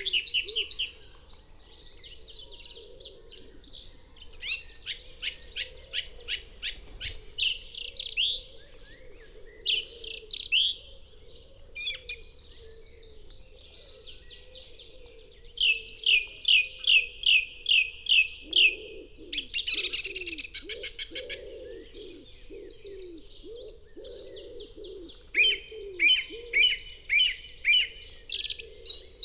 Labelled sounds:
Song Thrush (Turdus philomelos)